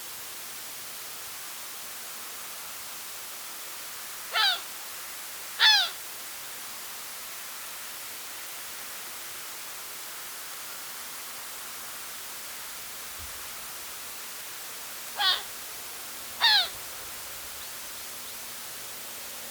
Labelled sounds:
Cooper's Hawk (Accipiter cooperii)
- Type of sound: call
- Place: Bishop Cemetery, Inyo County, California, United States
- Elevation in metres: 1200
- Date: 2021-03-11 10:30